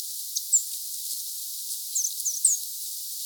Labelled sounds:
Field Sparrow (Spizella pusilla)
- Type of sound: flight call
- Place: Sandy Hook, Monmouth Co., NJ, United States
- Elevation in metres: 0
- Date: 2022-01-28 08:00